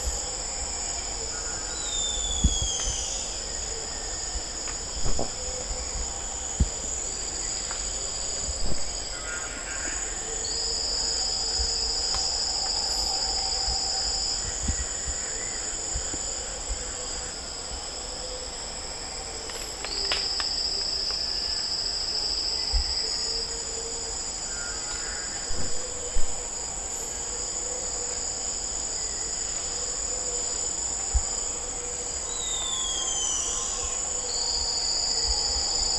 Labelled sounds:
Sharpbill (Oxyruncus cristatus)
- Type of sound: song
- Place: Pacajá, Pará, Brazil
- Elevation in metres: 50
- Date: 2018-01-17 08:00